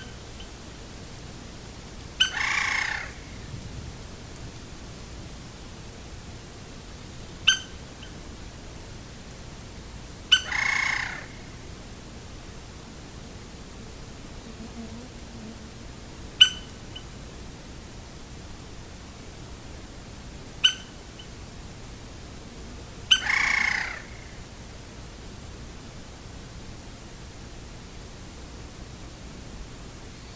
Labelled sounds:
Lineated Woodpecker (Dryocopus lineatus)